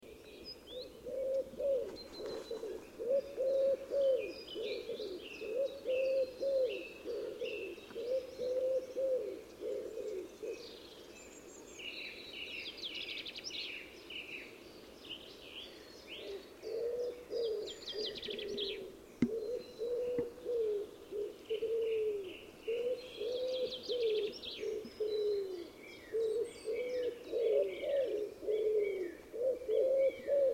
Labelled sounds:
Common Wood Pigeon (Columba palumbus)
- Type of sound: song
- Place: Ternand, Rhône, Auvergne-Rhône-Alpes, France
- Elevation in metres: 650
- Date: 2019-04-13 07:30